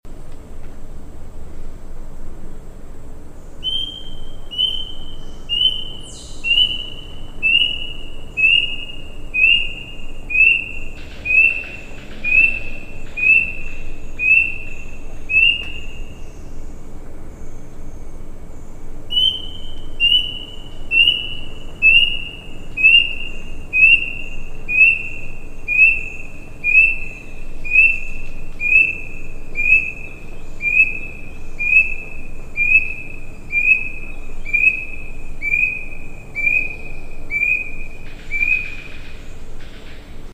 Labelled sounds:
Rusty-breasted Cuckoo (Cacomantis sepulcralis)
- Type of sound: song
- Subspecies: sepulcralis
- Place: Forest Research Institute Malaysia FRIM, Malaysia
- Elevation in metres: 150
- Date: 2011-04-02 16:00
- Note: not seen - identification based on call pattern